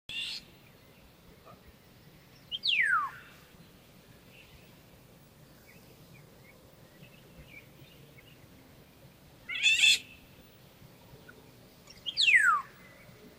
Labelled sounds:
Eurasian Golden Oriole (Oriolus oriolus)
- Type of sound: call
- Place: Dahme-Spreewald (near Heidesee), Brandenburg, Germany
- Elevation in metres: 40
- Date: 2016-07-11 05:40